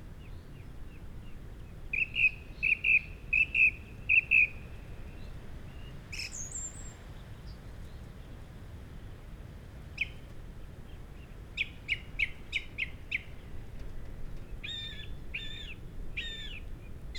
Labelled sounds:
Song Thrush (Turdus philomelos)
- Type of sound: song